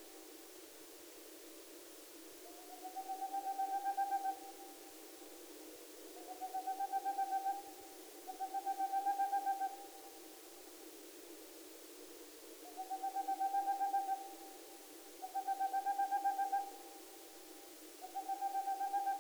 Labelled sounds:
Boreal Owl (Aegolius funereus)
- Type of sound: song